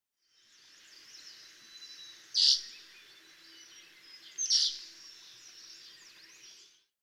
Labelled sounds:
Blue Whistling Thrush (Myophonus caeruleus)
- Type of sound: call
- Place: Shilong - Cherrapunjee rd, Meghalaya, India
- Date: 2018-03-28 08:00